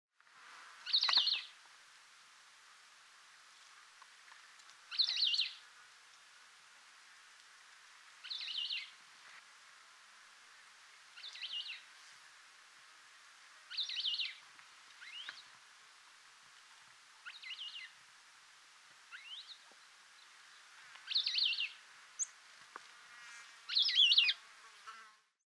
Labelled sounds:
White-throated Canary (Crithagra albogularis)
- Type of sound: call
- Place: P2250, Tangua, Western Cape, South Africa
- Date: 2017-09-19 10:00